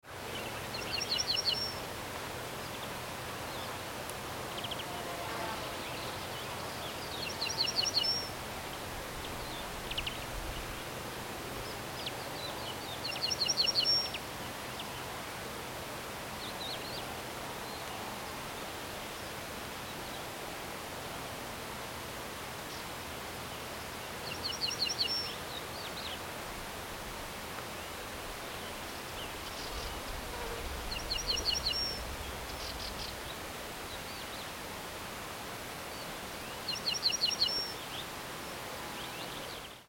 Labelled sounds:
Cretzschmar's Bunting (Emberiza caesia)
- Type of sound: song
- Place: Ayvalık, Turkey
- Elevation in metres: 80
- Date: 2007-05-03 13:00